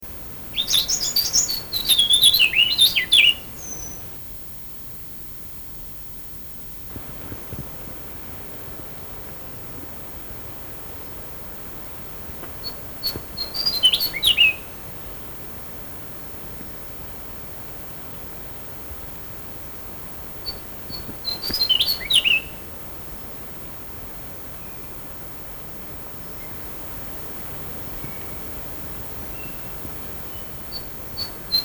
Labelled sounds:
Javan Tesia (Tesia superciliaris)
- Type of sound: song
- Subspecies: superciliaris
- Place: Gunung Gede National Park, Java, Indonesia
- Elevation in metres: 1700